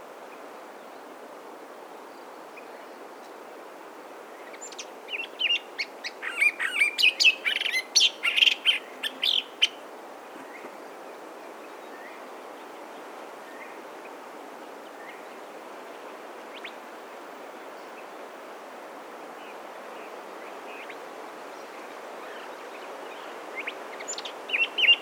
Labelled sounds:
Curve-billed Thrasher (Toxostoma curvirostre)
- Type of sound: song